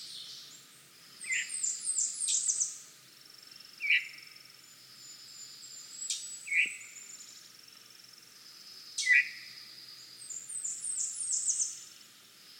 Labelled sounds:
Blackburnian Warbler (Setophaga fusca)
- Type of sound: song